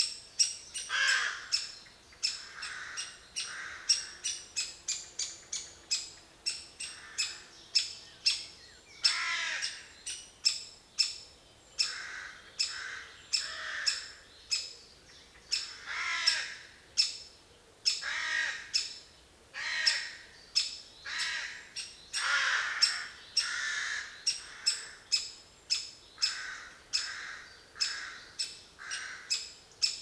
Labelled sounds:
Great Spotted Woodpecker (Dendrocopos major)